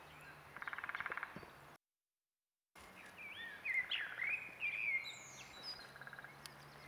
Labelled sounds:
Lesser Spotted Woodpecker (Dryobates minor)
- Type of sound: drumming
- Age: adult
- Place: Poznań, Poznań, Greater Poland Voivodeship, Poland
- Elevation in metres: 70
- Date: 2023-04-05 18:00